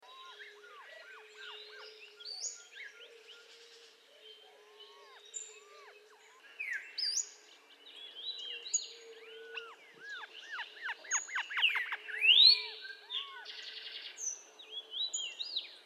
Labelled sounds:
Pacific-slope Flycatcher (Empidonax difficilis)
- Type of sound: call
- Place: Panuco Road, Sinaloa, Mexico
- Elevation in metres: 600
- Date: 2019-04-22 07:28
- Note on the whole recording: interval shortened at 0:06, presumably the same bird; three (two near start, one after 1:51) 'male position notes', many 'female position notes' apparently from the same bird; migrating or wintering bird